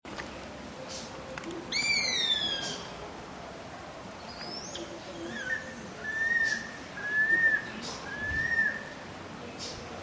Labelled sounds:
Grey Hawk (Buteo plagiatus)
- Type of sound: song
- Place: Mejicanos, San Salvador, San Salvador, El Salvador
- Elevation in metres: 750
- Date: 2014-03-15 10:30
- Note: Una pareja de Buteo plagiatus perchados en un árbol, parecen construir un nido. Mientras la hembra (ejemplar más grande y robusto) cantaba y miraba hacia el estrato del suelo como buscando presa, el otro ejemplar, aparentemente macho (menos corpulento y de menor tamaño) arrancaba ramas vivas al árbol, luego voló con una en el pico. Segundos después lo siguió la supuesta hembra